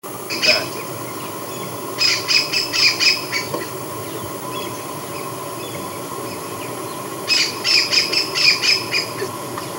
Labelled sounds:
Crested Francolin (Ortygornis sephaena)
- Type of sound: song
- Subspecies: grantii
- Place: Samburu Game Reserve, Kenya
- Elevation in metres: 800
- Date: 1997-08-23
- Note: Two birds one heard faintly in the background, recorded through a video mic and re-recorded onto digital